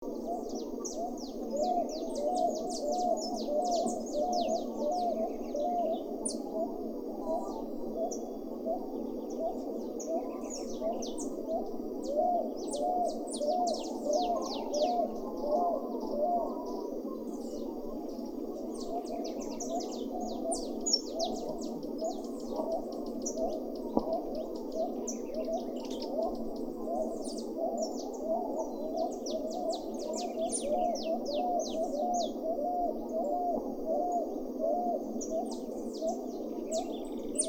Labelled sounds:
Plain-breasted Ground Dove (Columbina minuta)
- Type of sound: song
- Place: Montanha, Espírito Santo, Brazil
- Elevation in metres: 190
- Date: 2018-03-01 07:00
- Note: FCF2380 - Fonoteca Casa da Floresta